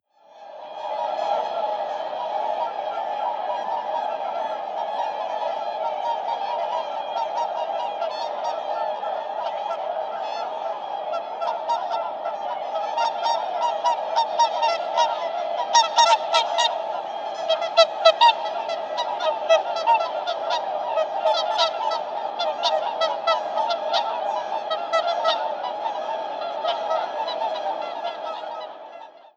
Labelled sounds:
Whooper Swan (Cygnus cygnus)
- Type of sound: call
- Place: Degernäs, Umeå, Västerbottens län, Sweden
- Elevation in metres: 10
- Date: 2022-04-14 22:00
- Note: 5440 Whooper Swans were counted in the Ume River Delta during daytime